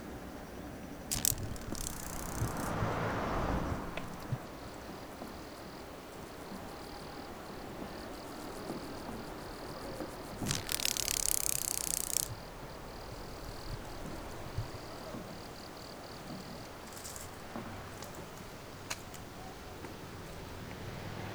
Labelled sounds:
Rattle Grasshopper (Psophus stridulus)
- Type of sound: calling song
- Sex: male
- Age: adult
- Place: Haute Rive, France
- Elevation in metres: 550
- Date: 1993-08-08 15:50
- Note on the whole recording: Gev.N.v.HauteRive, Opgen.t.h.v. Chat.d.l.Caze, 28.0°C, setting:10.0, social: m